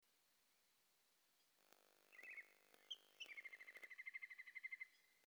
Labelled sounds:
Little Grebe (Tachybaptus ruficollis)
- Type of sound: song
- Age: adult
- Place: 南汇, Shanghai, Shanghai, China
- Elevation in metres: 0
- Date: 2023-05-07 05:25